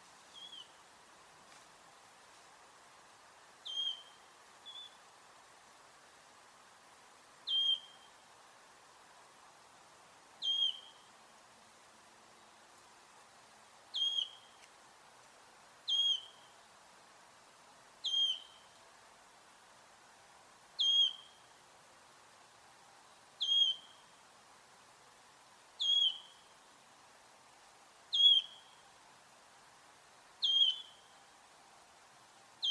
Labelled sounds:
Wood Warbler (Phylloscopus sibilatrix)
- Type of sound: call